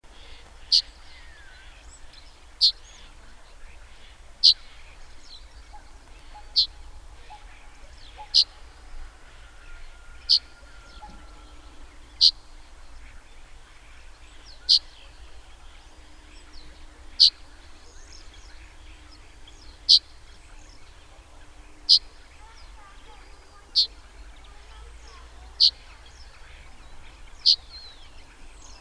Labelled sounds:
Yellowhammer (Emberiza citrinella)
- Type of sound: call
- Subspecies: citrinella
- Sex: male
- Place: Gmina Zatory (near Burlaki), pułtuski, mazowieckie, Poland
- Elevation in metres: 80
- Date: 2015-02-28 13:00